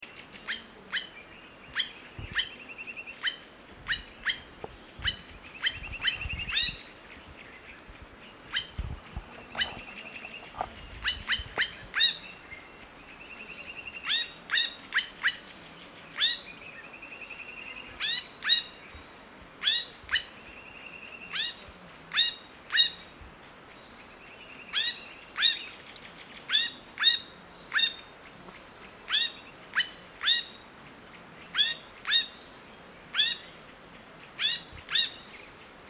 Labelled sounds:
Grey-backed Camaroptera (Camaroptera brevicaudata)
- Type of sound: call
- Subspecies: griseigula
- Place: Gwassi Hills, Kenya
- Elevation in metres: 1900
- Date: 2014-11-05 10:40